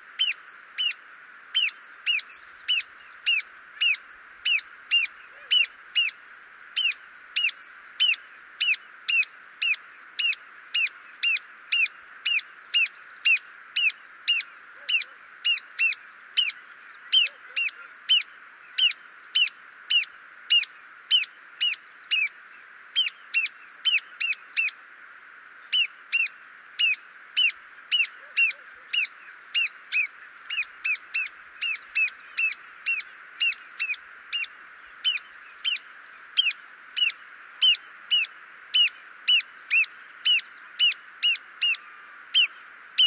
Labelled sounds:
Creamy-crested Spinetail (Cranioleuca albicapilla)
- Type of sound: song